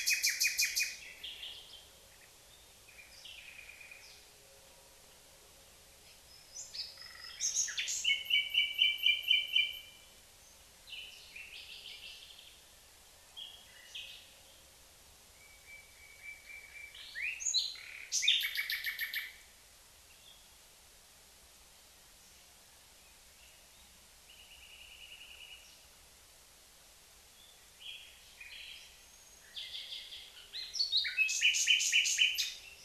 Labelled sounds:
Common Nightingale (Luscinia megarhynchos)
- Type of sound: song